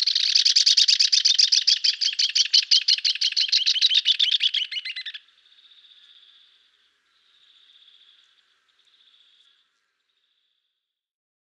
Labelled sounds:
Crested Hornero (Furnarius cristatus)